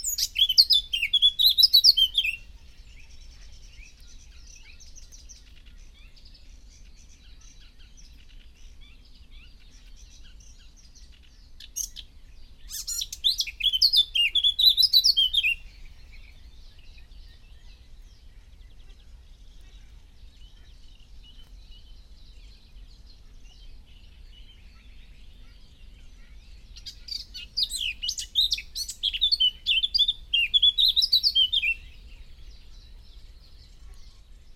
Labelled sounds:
Eurasian Blackcap (Sylvia atricapilla)
- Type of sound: song